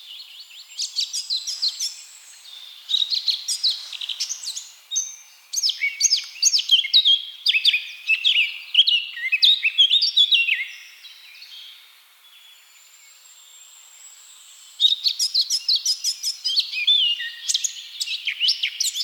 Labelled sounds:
Eurasian Blackcap (Sylvia atricapilla)